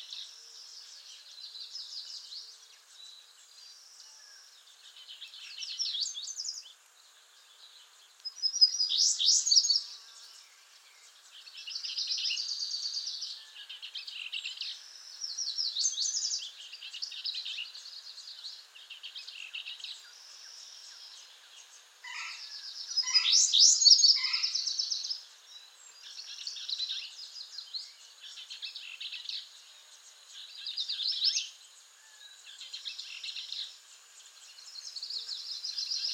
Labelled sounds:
Indigo Bunting (Passerina cyanea)
- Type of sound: song